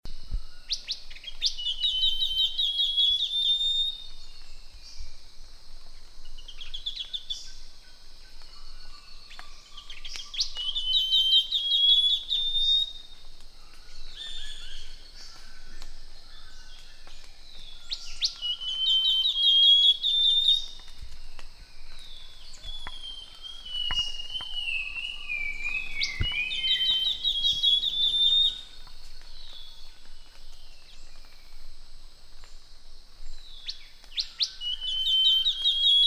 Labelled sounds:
Scaly-crowned Babbler (Malacopteron cinereum)
- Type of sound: call, song
- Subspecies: cinereum
- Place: Ulu Mudah, Kedah (nr Earth Lodge), Malaysia
- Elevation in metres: 120
- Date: 2011-11-13 07:00
- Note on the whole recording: Pair duetting in low canopy. One bird calling and the other singing. I originally identified this as Malacopteron affine, but comparison with other recordings on XC suggest that it is in fact X. cinereum. However, I am not 100% sure about this and it could turn out to be affine. Unfortunately I can not remember if I saw the birds well or not